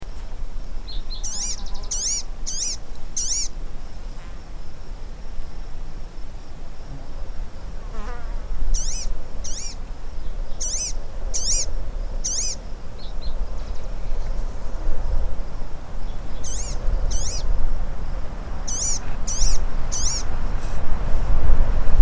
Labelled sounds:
Blue-grey Gnatcatcher (Polioptila caerulea)
- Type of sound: call
- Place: FR375, Manti-La Sal National Forest (near Paradox), Montrose County, Colorado, United States
- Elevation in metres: 2200
- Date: 2014-05-19 16:10
- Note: Call notes from bird near nest. Wind noise filtered below 100Hz